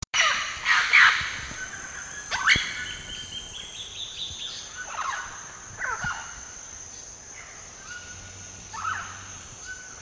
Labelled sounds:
Blue-cheeked Amazon (Amazona dufresniana)
- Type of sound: call
- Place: camp Aya, Trinité Nature Reserve, French Guiana
- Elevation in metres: 150
- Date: 2007-10-15 06:30